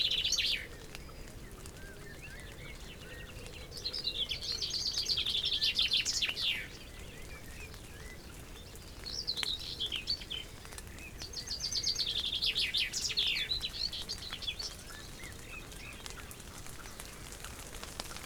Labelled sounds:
Common Chaffinch (Fringilla coelebs)
- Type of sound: song